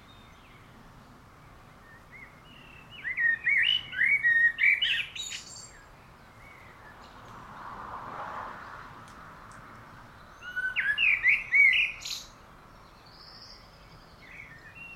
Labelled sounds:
Common Blackbird (Turdus merula)
- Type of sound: song